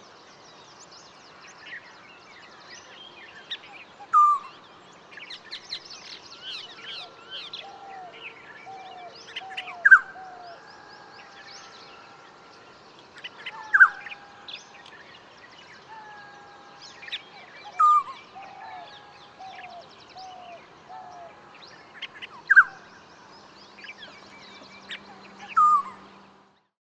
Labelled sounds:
Black-hooded Oriole (Oriolus xanthornus)